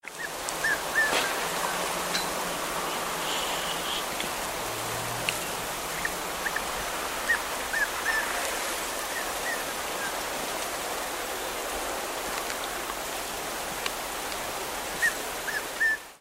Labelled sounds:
Tawny Antpitta (Grallaria quitensis)
- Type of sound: song
- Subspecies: quitensis
- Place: Los Nevados, Villamaría, Caldas, Colombia
- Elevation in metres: 4100
- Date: 2018-09-09 10:00